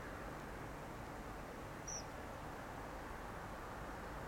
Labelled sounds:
Tree Pipit (Anthus trivialis)
- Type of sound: nocturnal flight call
- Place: Moeskroen, Henegouwen, Waals Gewest, Belgium
- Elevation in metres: 40
- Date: 2020-09-02 06:00